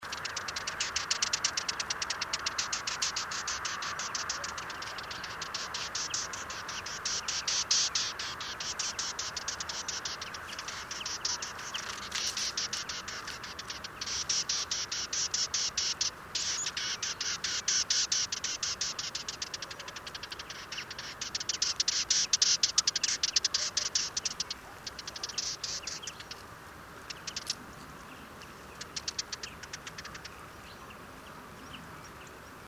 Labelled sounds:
Sardinian Warbler (Curruca melanocephala)
- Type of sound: call
- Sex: male
- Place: L'Anoia (near Els Hostalets de Pierola), Barcelona, Cataluña, Spain
- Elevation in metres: 190
- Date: 2019-01-02 11:00